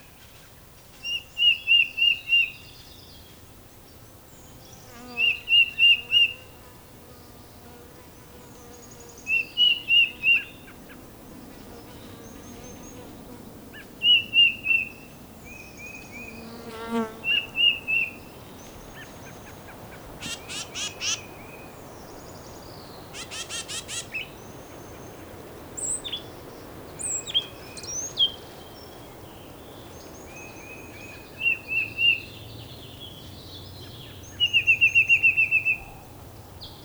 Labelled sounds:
Black-crested Titmouse (Baeolophus atricristatus)
- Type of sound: song
- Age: adult
- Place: Vanderpool, Bandera County, Texas, United States
- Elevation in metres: 650
- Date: 2024-03-02 10:30